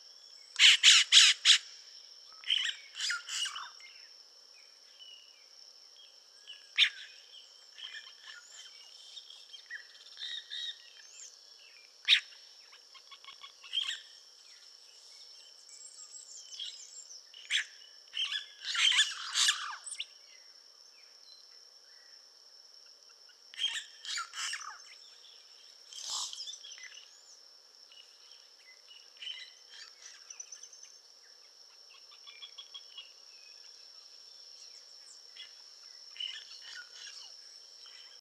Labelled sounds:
Yellow-rumped Cacique (Cacicus cela)